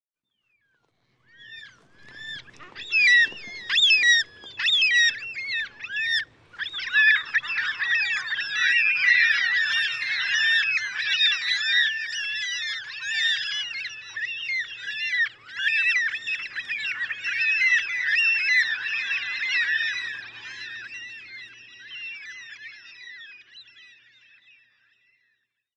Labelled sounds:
Carnaby's Black Cockatoo (Zanda latirostris)
- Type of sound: call, calls
- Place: Brand Highway, Red Gully, Western Australia, Australia
- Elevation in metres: 110
- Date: 2012-05-09 12:22
- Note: Natural vocalisation. Same birds as XC 107823. Flock of about 200 birds foraging on both sides of the road, some in trees, some on ground.Recording equipment: Telinga Pro 7 Dat Mic, Sound Devices 702